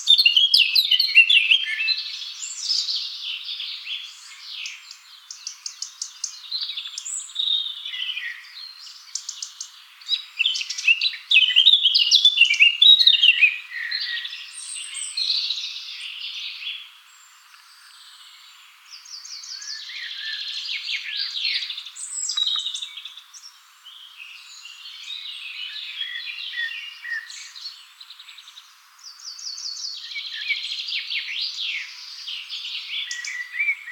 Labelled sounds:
Eurasian Blackcap (Sylvia atricapilla)
- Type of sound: song